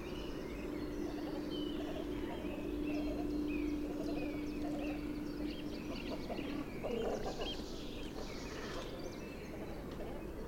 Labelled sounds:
Great Cormorant (Phalacrocorax carbo)
- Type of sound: call